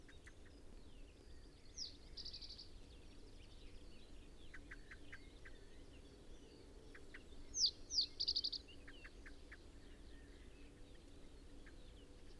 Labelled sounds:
Common Reed Bunting (Emberiza schoeniclus)
- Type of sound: song
- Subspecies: schoeniclus
- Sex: male
- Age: adult
- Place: Ryedale District (near Helperthorpe), North Yorkshire, England, United Kingdom
- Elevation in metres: 80
- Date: 2021-05-25 05:47